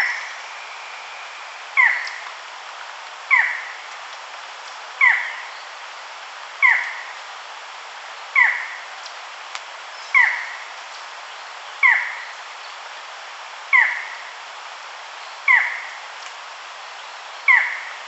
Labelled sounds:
Barred Forest Falcon (Micrastur ruficollis)
- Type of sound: song